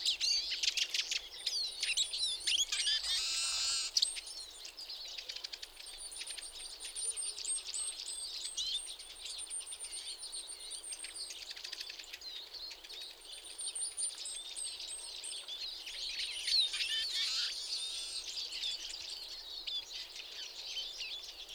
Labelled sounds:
Eurasian Siskin (Spinus spinus)